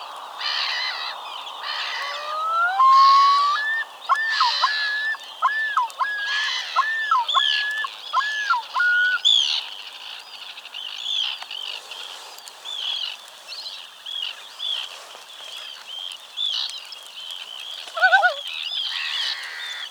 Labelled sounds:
Common Loon (Gavia immer)
- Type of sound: song
- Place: Skagafjörður, Northwestern Region, Iceland
- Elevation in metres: 10
- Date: 2018-07-26 10:00